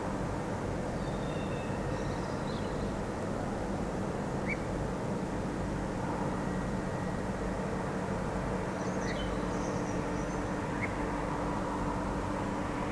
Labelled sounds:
European Nightjar (Caprimulgus europaeus)
- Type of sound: nocturnal flight call
- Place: Moeskroen, Henegouwen, Waals Gewest, Belgium
- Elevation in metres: 40
- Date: 2021-05-09 03:30